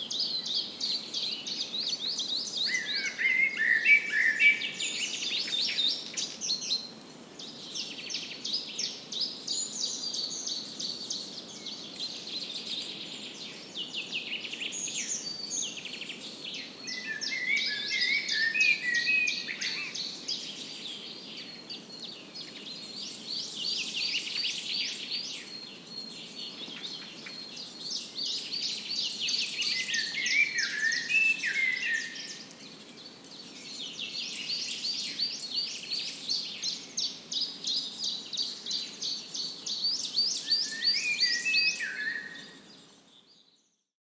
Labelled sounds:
Common Blackbird (Turdus merula)
- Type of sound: song